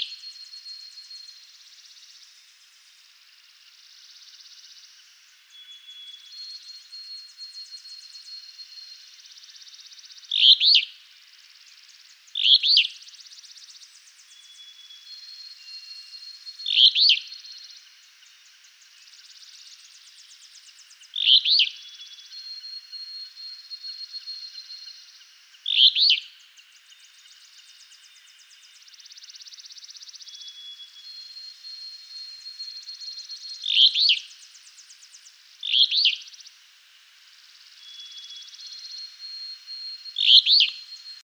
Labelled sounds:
Alder Flycatcher (Empidonax alnorum)
- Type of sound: song